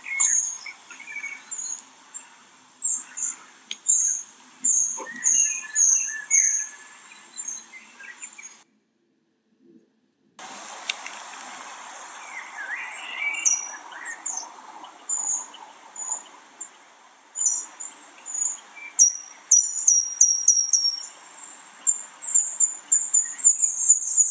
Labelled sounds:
Short-toed Treecreeper (Certhia brachydactyla)